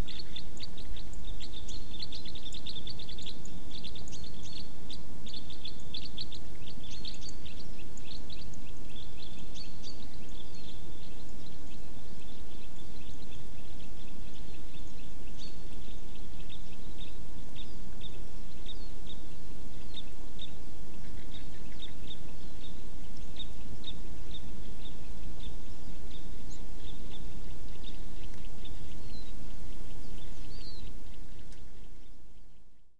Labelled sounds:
Red Crossbill (Loxia curvirostra)